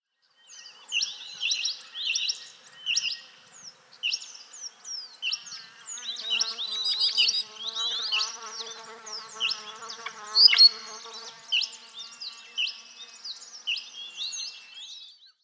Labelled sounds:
Mulga Parrot (Psephotellus varius)
- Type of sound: call
- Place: Gluepot, South Australia, Australia
- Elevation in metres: 70
- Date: 2016-08-31 09:00